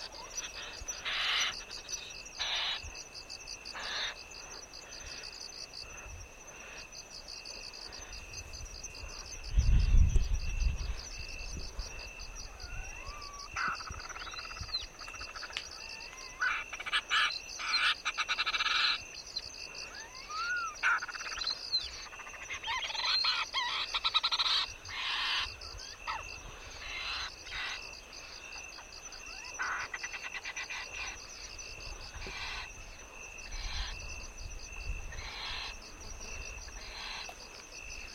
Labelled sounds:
Swinhoe's Storm Petrel (Hydrobates monorhis)